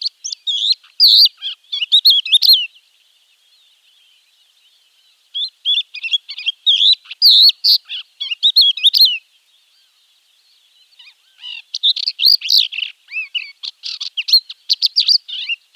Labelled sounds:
Thekla's Lark (Galerida theklae)